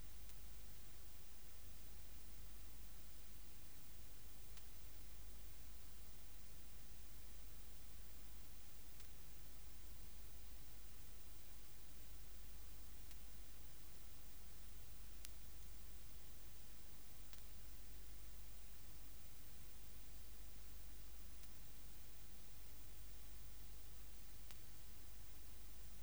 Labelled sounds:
Zwick's Bright Bush-cricket (Poecilimon zwicki)
- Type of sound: calling song, female song
- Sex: female, male
- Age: adult
- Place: Kavalla/Xanthi, Nestos-Muendung (Auwald), Greece
- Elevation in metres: 5
- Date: 1984-06-25
- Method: studio recording
- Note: Filename: pozw8409_125.wav; light: position-detection lamp; tape no.: R84-2; oder CH1475-76,78-9